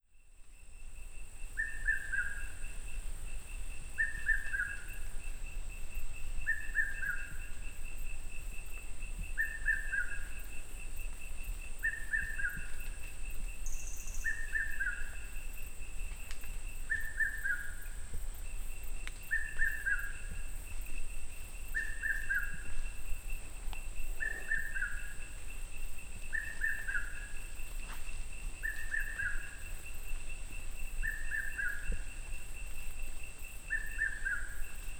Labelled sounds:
Red-chested Cuckoo (Cuculus solitarius)
- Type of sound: song
- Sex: male
- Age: adult
- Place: Atewa Range Forest Reserve, Eastern Region, Ghana
- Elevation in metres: 340
- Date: 2023-08-19 14:00
- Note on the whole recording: Singing strongly from canopy